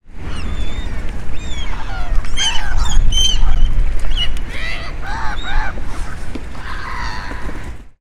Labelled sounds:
Black-headed Gull (Chroicocephalus ridibundus)
- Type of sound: call
- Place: Genova Voltri, Liguria, Italy
- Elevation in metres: 0
- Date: 2020-12-27 14:44
- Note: Recorded using Wildlife Acoustics SM4